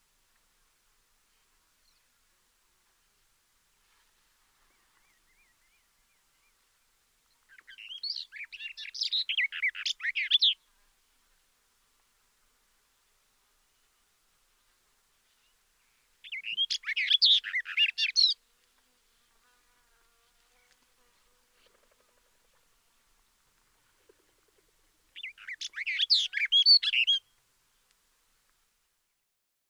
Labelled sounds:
Barred Warbler (Curruca nisoria)
- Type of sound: song